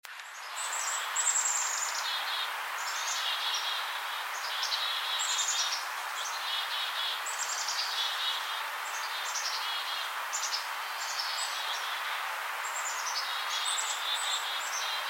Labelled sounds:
Black-capped Chickadee (Poecile atricapillus)
- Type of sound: call
- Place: 2310 North Wygant Street, North Portland, Multnomah County, Oregon, United States
- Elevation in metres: 60
- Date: 2018-08-08 14:29